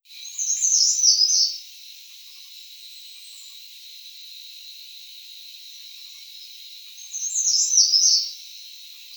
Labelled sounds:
Kloss's Leaf Warbler (Phylloscopus ogilviegranti)
- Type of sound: song
- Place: Ho Tuyen Lam, Da Lat, Vietnam
- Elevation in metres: 1400
- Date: 2023-02-28 16:30